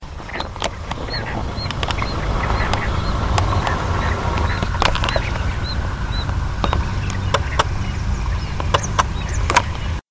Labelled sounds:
Painted Sandgrouse (Pterocles indicus)
- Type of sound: call
- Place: Hampi, India
- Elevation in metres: 450
- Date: 2012-01-28 08:30
- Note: A flock in flight. The 'cheep cheep cheep' in the foreground is a squirrel, I think. The sandgrouse are the ones with 'chirik-chirik-chirik' calls